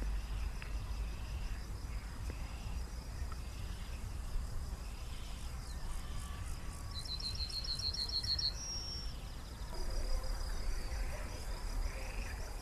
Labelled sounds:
Yellowhammer (Emberiza citrinella)
- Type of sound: song